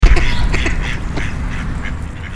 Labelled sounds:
Mallard (Anas platyrhynchos)
- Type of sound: call
- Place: Ludwigsburg, Stuttgart, Baden-Württemberg, Germany
- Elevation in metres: 240
- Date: 2005-10-12 16:00